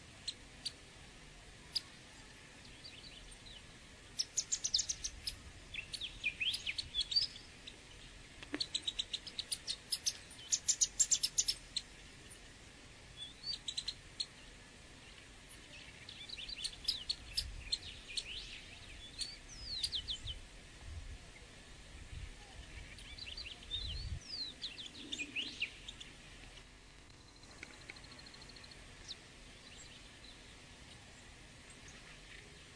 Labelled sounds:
White-bellied Tyrannulet (Serpophaga munda)